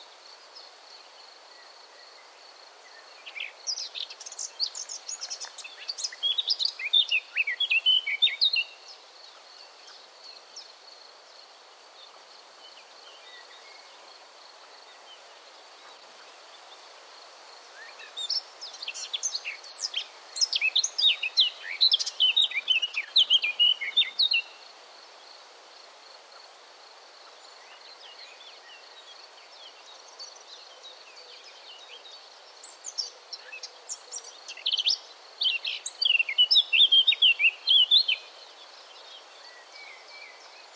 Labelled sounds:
Eurasian Blackcap (Sylvia atricapilla)
- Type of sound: song